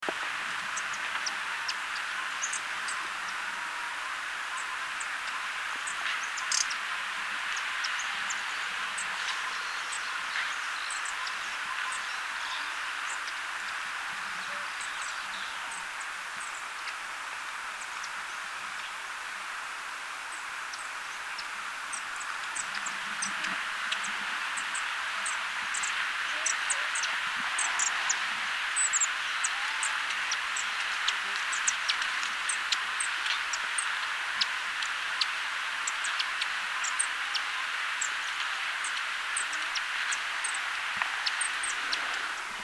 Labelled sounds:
Himalayan Swiftlet (Aerodramus brevirostris)
- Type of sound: call, subsong
- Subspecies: brevirostris
- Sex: male
- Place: Mud Hut, Chopta/Chamoli, Uttarakhand, India
- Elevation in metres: 2900
- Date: 2018-03-18 18:21
- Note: A small flock in front of presumed breeding site (cliffs), recorded at substantial distance. Calls in 6-9 kHz range. Windy conditions and substantial rustling of leaves between flock and microphone